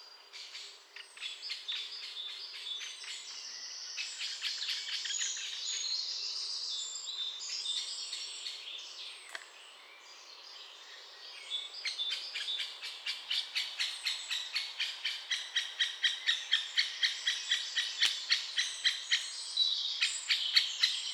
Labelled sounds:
Middle Spotted Woodpecker (Dendrocoptes medius)